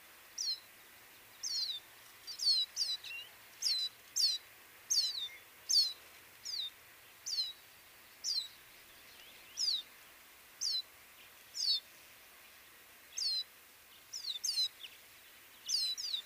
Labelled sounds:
Lesser Goldfinch (Spinus psaltria)
- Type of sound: call